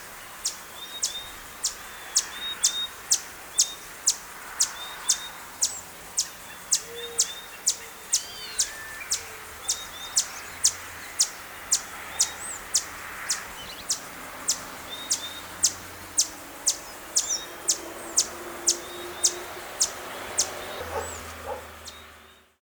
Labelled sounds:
Black-throated Mango (Anthracothorax nigricollis)
- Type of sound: call
- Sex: female
- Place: Campo Mourão, estado do Paraná., Brazil
- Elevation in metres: 500
- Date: 2014-01-23 17:30